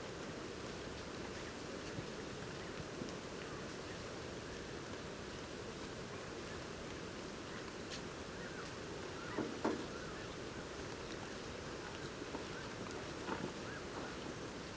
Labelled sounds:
Tawny Owl (Strix aluco)
- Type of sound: call